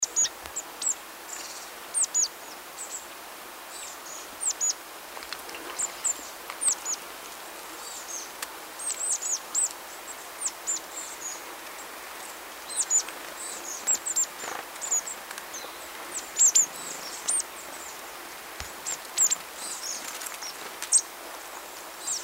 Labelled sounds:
Coal Tit (Periparus ater)
- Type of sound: call
- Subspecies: aemodius
- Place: Chele La, Haa, Bhutan
- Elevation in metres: 3800
- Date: 2012-11-05 08:00
- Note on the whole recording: Several birds in a large party of mixed species moving through pine woodland